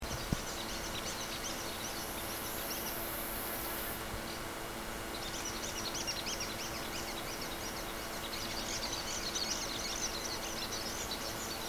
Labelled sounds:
Philippine Swiftlet (Aerodramus mearnsi)
- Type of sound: call
- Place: Negros; Mt. Canlaon, Philippines
- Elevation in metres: 1750
- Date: 2010-05-03